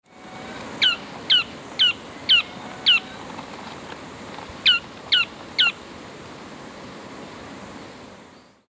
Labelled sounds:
Tschudi's Tapaculo (Scytalopus acutirostris)
- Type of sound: call
- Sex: male
- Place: Huánuco: Carpish Tunnel, Peru
- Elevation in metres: 2760
- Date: 1983-08-05
- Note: Collected (ZMUC 80033). Same individual as XC20169, XC20171, XC20173 and XC20175. Ref.: NK 1983-84 VIA 660-676